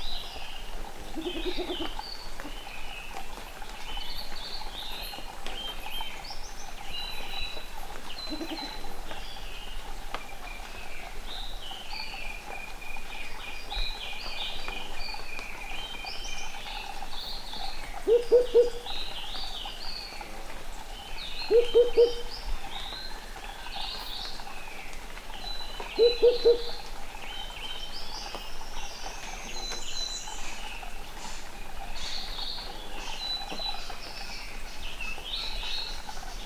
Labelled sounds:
Rufous Motmot (Baryphthengus martii)
- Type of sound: dawn song